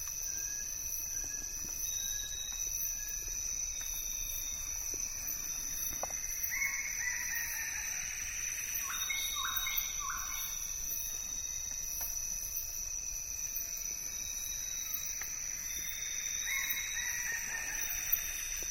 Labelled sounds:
Common Paradise Kingfisher (Tanysiptera galatea)
- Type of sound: song